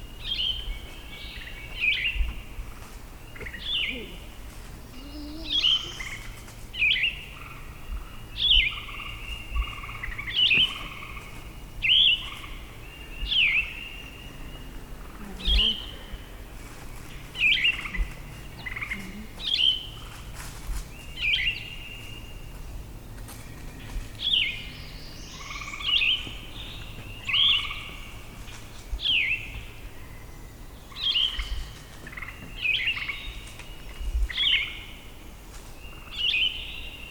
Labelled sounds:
Yellow-throated Vireo (Vireo flavifrons)
- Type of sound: song